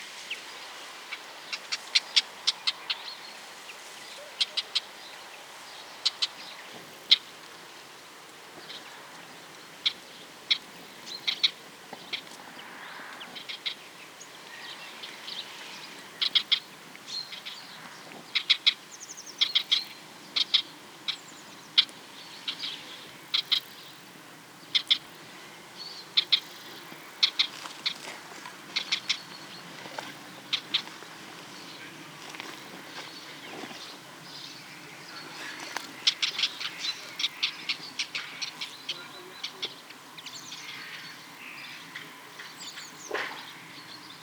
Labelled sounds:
Red-backed Shrike (Lanius collurio)
- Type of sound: alarm call, call, 'tek" calls
- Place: Les Bréviaires, Yvelines, Île-de-France, France
- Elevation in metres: 170
- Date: 2019-08-03 06:30